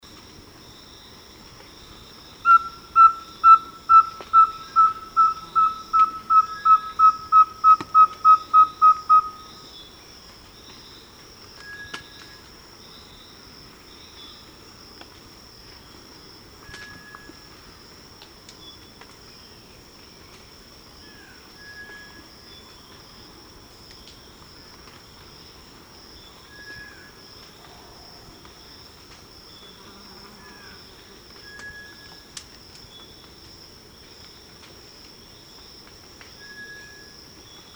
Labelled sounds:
Rusty-belted Tapaculo (Liosceles thoracicus)
- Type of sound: song
- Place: Reserva Extrativista Alto Juruá. Pedra Pintada, Brazil
- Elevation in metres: 240
- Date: 1999-09-16 10:50
- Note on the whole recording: várzea forest - 15-20 mins after playback - bird has returned to natural interval between songs